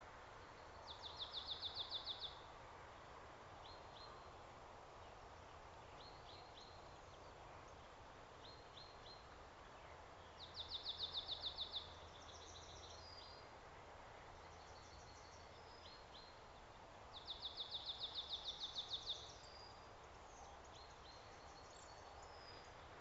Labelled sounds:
Marsh Tit (Poecile palustris)
- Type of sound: song
- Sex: male
- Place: rayon Tsivil'skiy, Chuvashia, Russian Federation
- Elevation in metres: 150
- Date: 2013-04-07 11:00